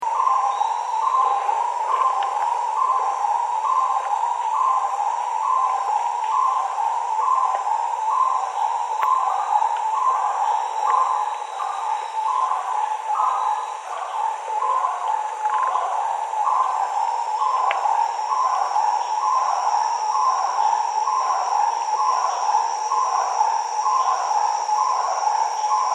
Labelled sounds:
Marbled Wood Quail (Odontophorus gujanensis)
- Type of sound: Song
- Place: Serranía Pilón, Pilón Lajas Biosphere Reserve, Beni, Bolivia
- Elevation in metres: 350
- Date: 1997-04-09 18:51
- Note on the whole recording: Certainty: 90%. Not seen. At 820 m